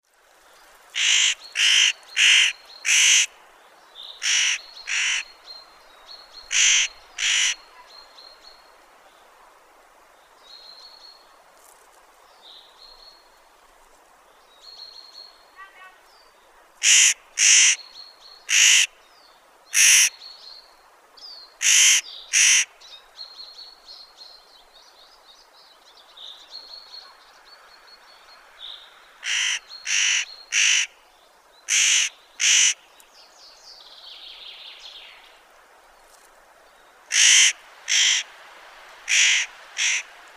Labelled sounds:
Spotted Nutcracker (Nucifraga caryocatactes)
- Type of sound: call
- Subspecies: caryocatactes
- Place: Vysoké Tatry, Poprad District, Prešov Region, Slovakia
- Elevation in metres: 1500
- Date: 2017-05-09 11:30